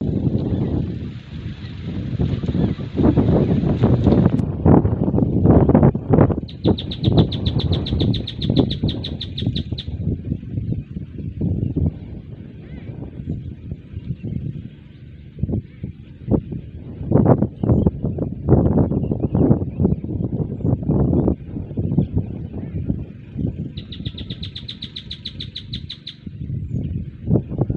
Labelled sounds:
Grey-headed Kingfisher (Halcyon leucocephala)
- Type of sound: call
- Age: adult
- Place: Mandegee farm, oloitoktok, Kenya
- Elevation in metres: 1500
- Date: 2020-09-29 10:06